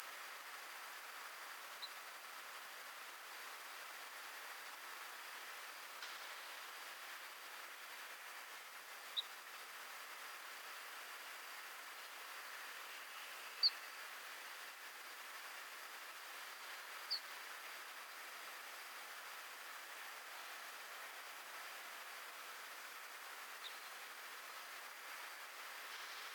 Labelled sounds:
Ortolan Bunting (Emberiza hortulana)
- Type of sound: nocturnal flight call
- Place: Plaça Vila VNG - Catalunya, Spain
- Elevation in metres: 20
- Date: 2022-10-03 06:21